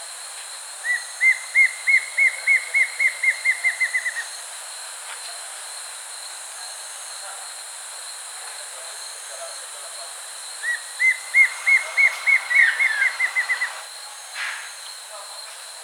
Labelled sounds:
Streak-crowned Antvireo (Dysithamnus striaticeps)
- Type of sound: song
- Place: Naranjos Agrios, Provincia de Guanacaste, Costa Rica
- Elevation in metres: 600
- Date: 2022-04-19 10:00